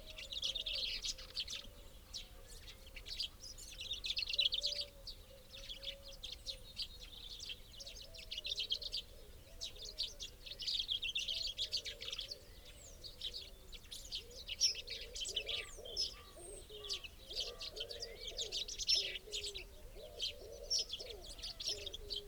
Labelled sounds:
Common Chaffinch (Fringilla coelebs)
- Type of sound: subsong